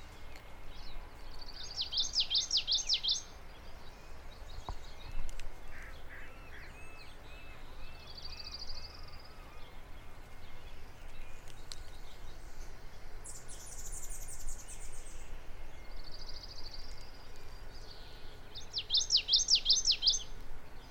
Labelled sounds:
Common Yellowthroat (Geothlypis trichas)
- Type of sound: song